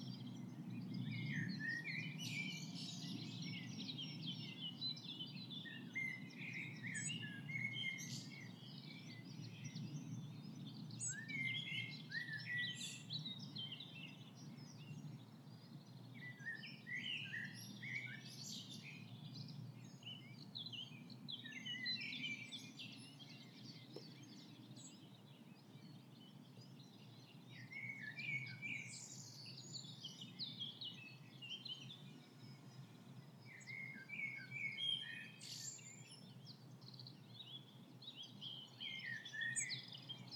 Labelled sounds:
Common Blackbird (Turdus merula)
- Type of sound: song